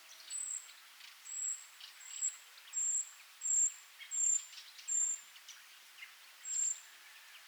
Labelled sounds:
Eurasian Treecreeper (Certhia familiaris)
- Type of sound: call
- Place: Underhill Farm, Peak National Park, Staffordshire, England, United Kingdom
- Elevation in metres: 340
- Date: 2017-11-03 09:00